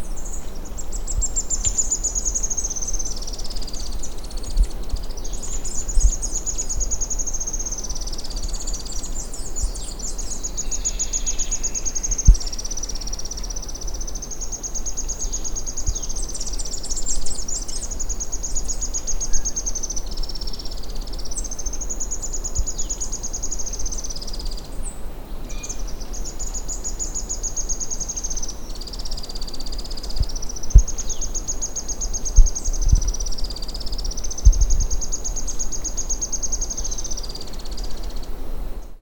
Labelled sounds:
Ash-browed Spinetail (Cranioleuca curtata)
- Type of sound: song